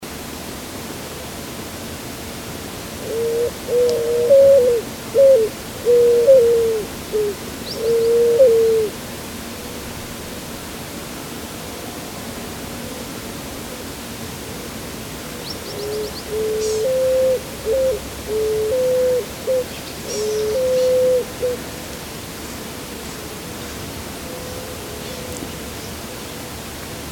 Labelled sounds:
West Peruvian Dove (Zenaida meloda)
- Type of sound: song
- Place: Guayas: 2.3 km E Pacoa, Ecuador
- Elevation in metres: 70
- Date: 2021-08-24 06:25